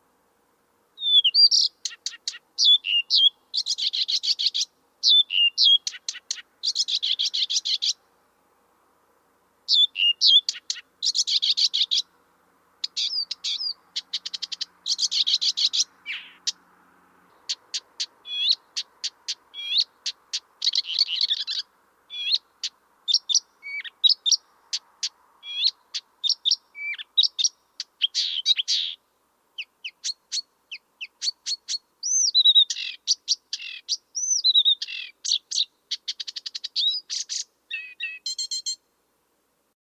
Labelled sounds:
Blyth's Reed Warbler (Acrocephalus dumetorum)
- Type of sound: song